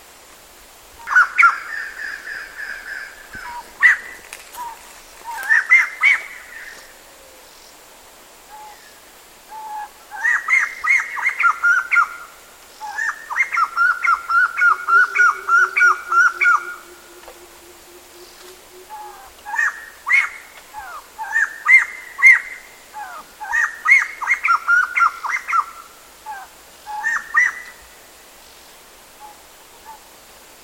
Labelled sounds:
White-crested Laughingthrush (Garrulax leucolophus)
- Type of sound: call
- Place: Prey Veng, Cambodia
- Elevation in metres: 90
- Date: 2016-02-06 15:30